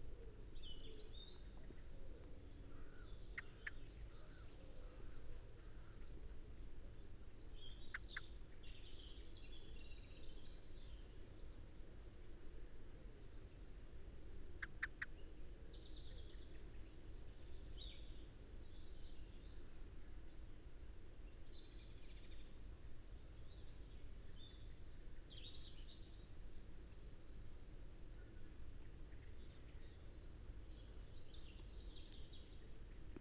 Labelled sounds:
Common Blackbird (Turdus merula)
- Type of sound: call